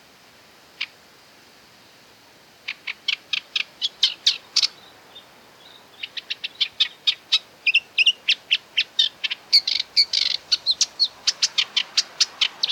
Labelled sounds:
African Reed Warbler (Acrocephalus baeticatus)